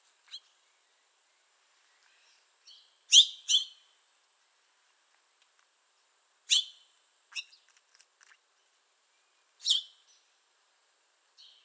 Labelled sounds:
Mexican Jay (Aphelocoma wollweberi)
- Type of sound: call